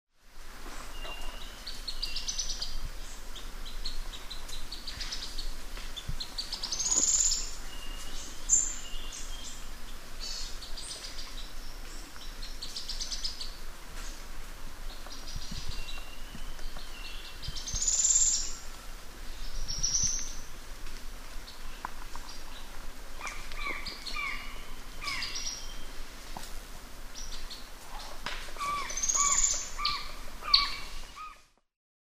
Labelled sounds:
Plain Xenops (Xenops minutus)
- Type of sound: song
- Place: PN Yaxhá, Petén, Guatemala
- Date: 2024-02-20 16:00